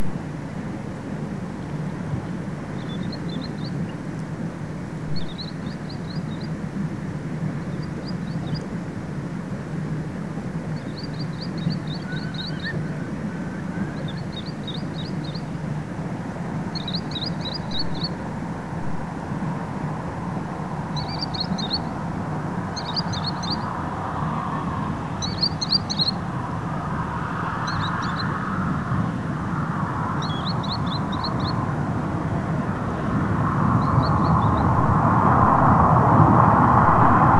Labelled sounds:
Green Sandpiper (Tringa ochropus)
- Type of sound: nocturnal flight call
- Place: Ireland (near Ballyvoge), Cork, County Cork, Ireland
- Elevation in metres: 50
- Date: 2021-09-11 03:00